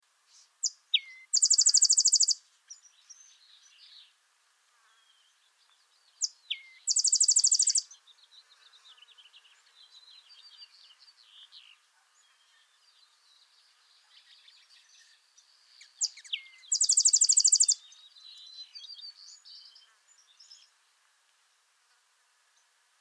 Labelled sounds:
Rufous-winged Sparrow (Peucaea carpalis)
- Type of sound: song
- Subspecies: carpalis
- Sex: male
- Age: adult
- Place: San Bernardino National Wildlife Refuge, Cochise County, Arizona, United States
- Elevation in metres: 1100
- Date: 2020-03-31 11:52
- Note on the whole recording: interior perch 3 m up in a leafless mesquite; took off at the end